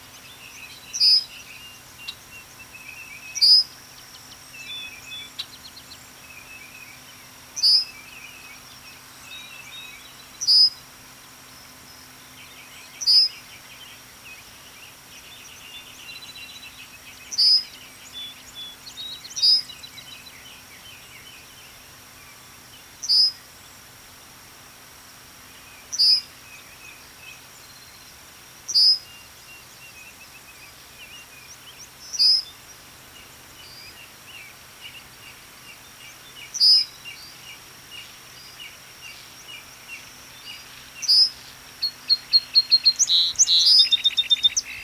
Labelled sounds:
Red-winged Blackbird (Agelaius phoeniceus)
- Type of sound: call
- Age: adult
- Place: Duke Farms, Somerset County, New Jersey, United States
- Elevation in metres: 20
- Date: 2020-06-19 08:00
- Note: grassland